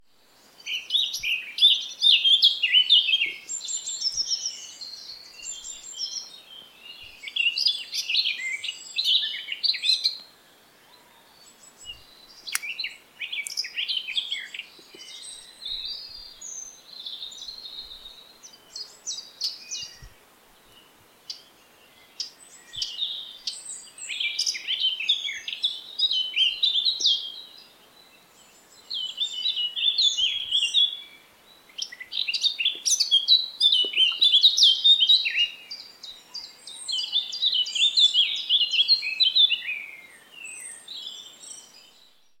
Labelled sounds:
Eurasian Blackcap (Sylvia atricapilla)
- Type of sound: song
- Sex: male
- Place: Saint-Gilles-Vieux-Marché, Côtes-d'Armor, Bretagne, France
- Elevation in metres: 200
- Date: 2021-04-08 11:30